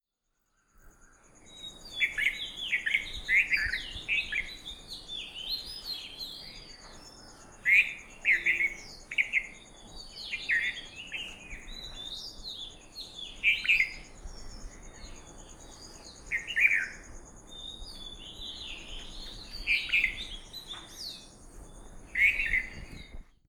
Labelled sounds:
Red-vented Bulbul (Pycnonotus cafer)
- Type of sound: song
- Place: Rupganj Bus Station (near Narail), Narail, Khulna Division, Bangladesh
- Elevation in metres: 3
- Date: 2015-05-12 05:30